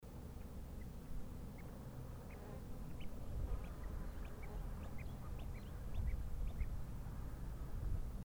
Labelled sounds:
Silvery Grebe (Podiceps occipitalis)
- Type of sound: call
- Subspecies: juninensis
- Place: Laguna de Huancar, Abra Pampa, Jujuy, Argentina
- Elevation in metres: 3500
- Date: 2012-02-12 15:00